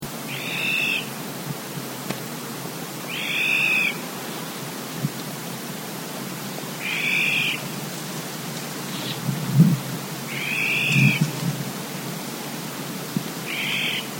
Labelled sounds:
Highland Elaenia (Elaenia obscura)
- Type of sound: call
- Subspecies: obscura
- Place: San Lorenzo; on road Vallegrande - Masicurí, Santa Cruz, Bolivia
- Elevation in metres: 2300
- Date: 1996-09-06 10:04
- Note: At 2300 m